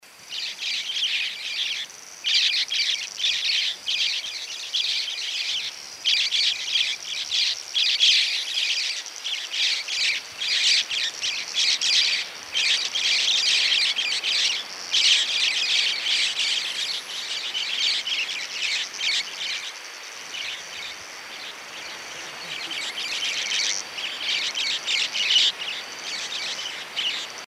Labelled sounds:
Scaly-headed Parrot (Pionus maximiliani)
- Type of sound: flight call
- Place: Achira, Samaipata, Santa Cruz, Bolivia
- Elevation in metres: 1570
- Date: 2021-02-18 14:40
- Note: DCB 820-11